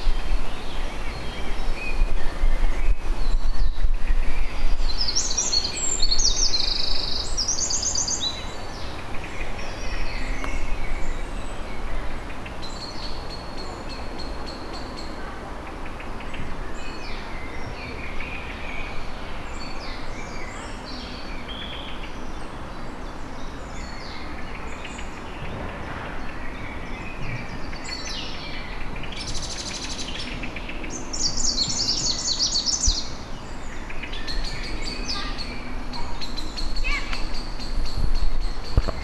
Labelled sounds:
Greenish Warbler (Phylloscopus trochiloides)